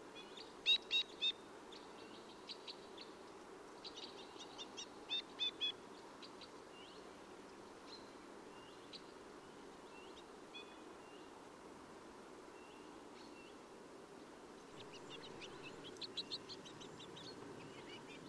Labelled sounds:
Two-barred Crossbill (Loxia leucoptera)
- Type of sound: call